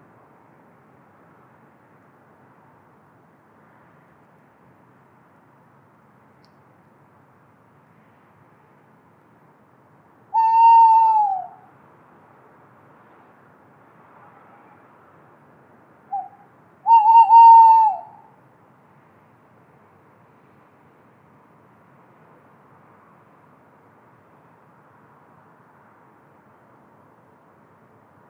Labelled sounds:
Tawny Owl (Strix aluco)